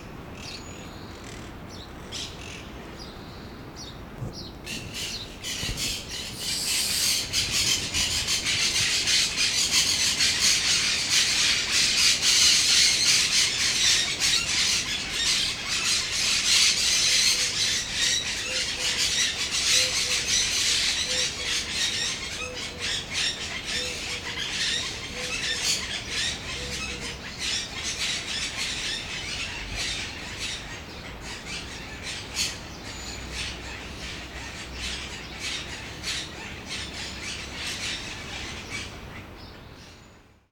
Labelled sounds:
Monk Parakeet (Myiopsitta monachus)